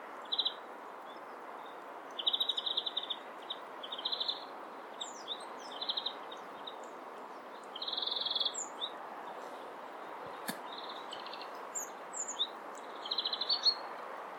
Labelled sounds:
European Greenfinch (Chloris chloris)
- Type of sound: call, song
- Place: Vanhankaupunginlahti, Helsinki, Uusimaa, Finland
- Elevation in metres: 0
- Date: 2016-03-06 11:53